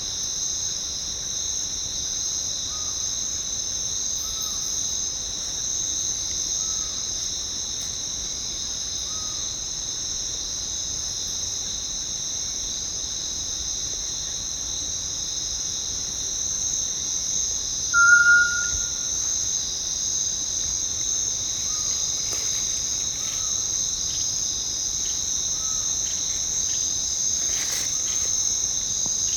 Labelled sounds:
Thicket Tinamou (Crypturellus cinnamomeus)
- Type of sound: song